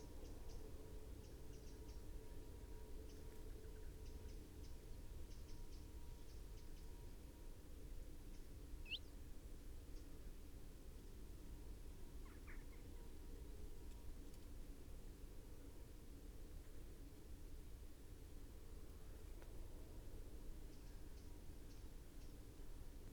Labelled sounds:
Willow Warbler (Phylloscopus trochilus)